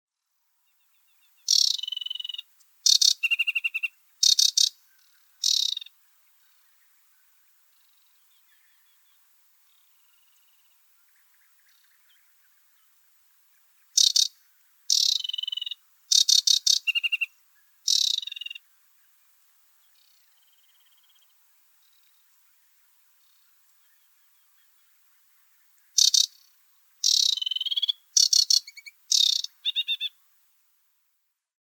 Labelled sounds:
Aquatic Warbler (Acrocephalus paludicola)
- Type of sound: song
- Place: Goniądz, Mońki County, Podlaskie, Poland
- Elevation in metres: 110
- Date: 2012-05-31 22:00
- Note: Recorded with a mobile phone held in hand, noise of wind later filtered off